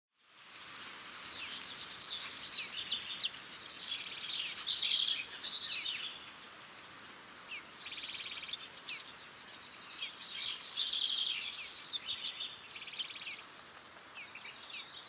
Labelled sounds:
Townsend's Warbler (Setophaga townsendi)
- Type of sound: call, song
- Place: Kitchen Creek Rd, south section, Cleveland National Forest, San Diego County, California, United States
- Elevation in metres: 1300
- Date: 2015-04-08 10:24
- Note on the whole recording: called a few times, including at 1:10.3